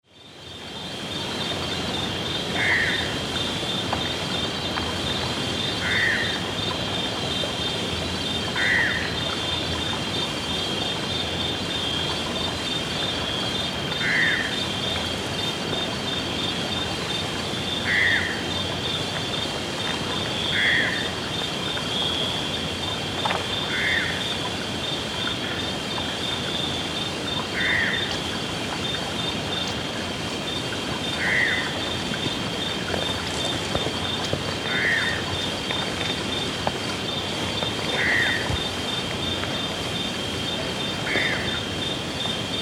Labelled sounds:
Blackish Nightjar (Nyctipolus nigrescens)
- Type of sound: song
- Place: Napo: km 11.6 Narupa-Loreto road, Ecuador
- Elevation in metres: 1350
- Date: 1996-08-25 23:10